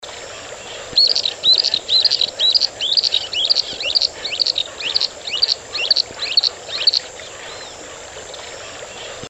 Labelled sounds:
Drab Water Tyrant (Ochthornis littoralis)
- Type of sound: song
- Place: Playón Rio Orteguaza - Vereda Canelos, Colombia
- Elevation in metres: 240
- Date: 2021-12-16 07:00